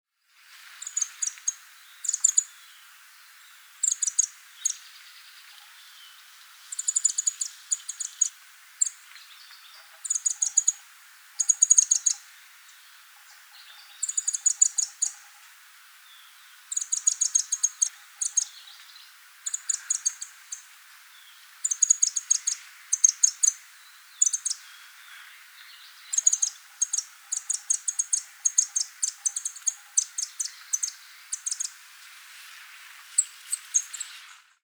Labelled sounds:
Manipur Fulvetta (Fulvetta manipurensis)
- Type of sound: call
- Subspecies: manipurensis
- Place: Wu Wei Temple, Dali, Yunnan, China
- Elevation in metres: 2300
- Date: 2021-07-18 10:29